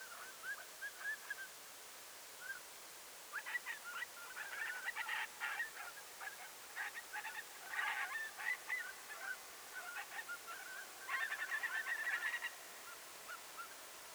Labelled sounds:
Eurasian Curlew (Numenius arquata)
- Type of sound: nocturnal flight call